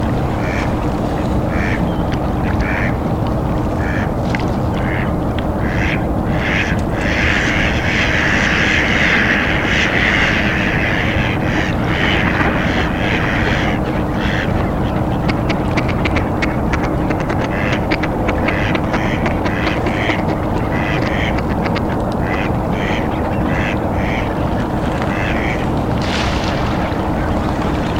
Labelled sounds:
Mallard (Anas platyrhynchos)
- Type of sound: call
- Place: Michigan, Belle Isle, United States
- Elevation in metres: 175
- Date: 2007-02-21
- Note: Group of about 75 males and females